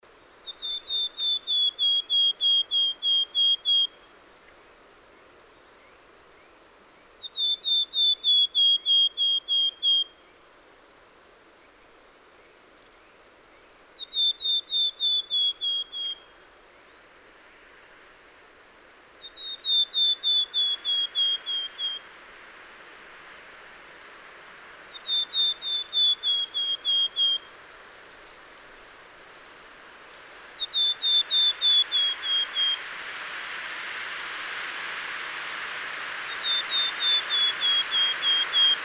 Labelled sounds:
Willow Tit (Poecile montanus)
- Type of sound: song
- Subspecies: salicarius
- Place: Dębowa Kłoda, Parczew County, Lublin Voivodeship, Poland
- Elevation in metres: 170
- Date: 2011-04-10 14:00